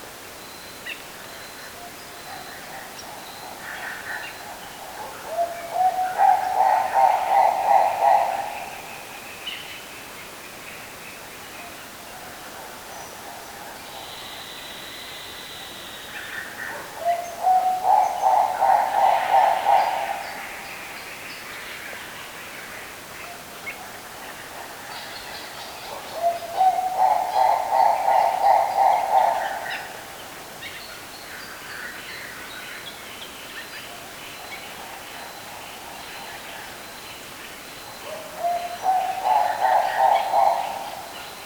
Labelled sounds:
Livingstone's Turaco (Tauraco livingstonii)
- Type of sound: song